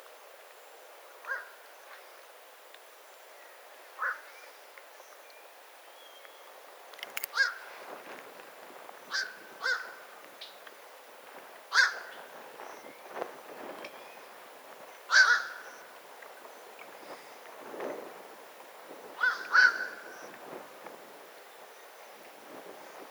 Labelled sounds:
Black-crowned Night Heron (Nycticorax nycticorax)
- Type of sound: call
- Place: Capunga, Safim, Biombo, Guinea-Bissau
- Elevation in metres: 0
- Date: 2023-06-06 20:00